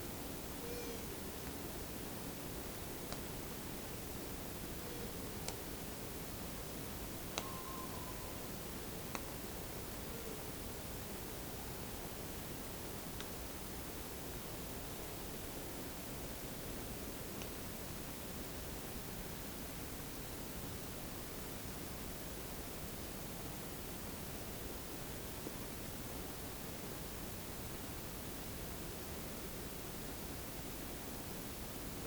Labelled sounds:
Long-eared Owl (Asio otus)
- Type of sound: nocturnal flight call, song, wing clapping
- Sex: female
- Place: Chavenay, Yvelines, Île-de-France, France
- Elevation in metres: 80
- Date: 2020-04-01 03:00